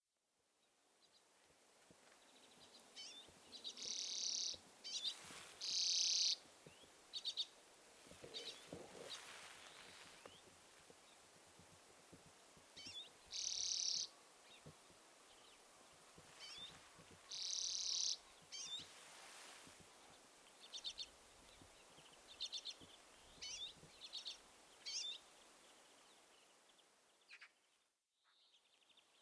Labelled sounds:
Arctic Redpoll (Acanthis hornemanni)
- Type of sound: call, flight call, song
- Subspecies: exilipes
- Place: Vestre Jakobselv, Vadsø, Finnmark, Norway
- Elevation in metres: 30
- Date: 2018-03-31 08:30